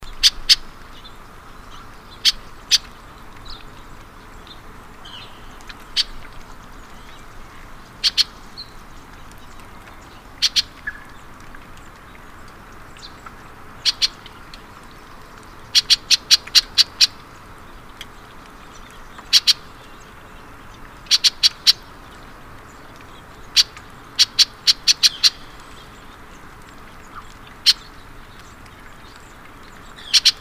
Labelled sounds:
Red-winged Blackbird (Agelaius phoeniceus)
- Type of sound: begging call
- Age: juvenile
- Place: Swan Lake, Victoria, Vancouver Island, BC, Canada
- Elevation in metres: 60
- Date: 2014-08-03 09:00